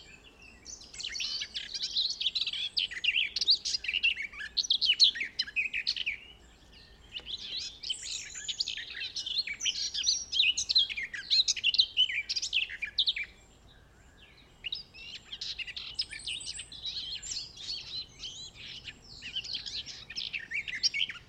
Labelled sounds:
Garden Warbler (Sylvia borin)
- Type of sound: song